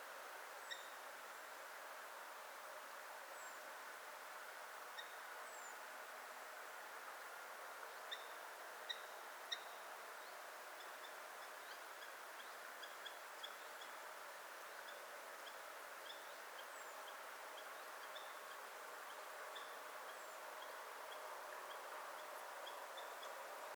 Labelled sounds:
Common Kestrel (Falco tinnunculus)
- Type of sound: call